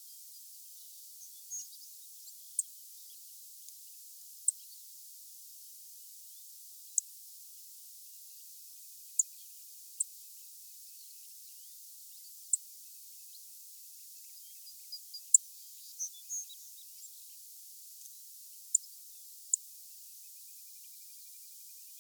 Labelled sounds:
Savannah Sparrow (Passerculus sandwichensis)
- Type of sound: call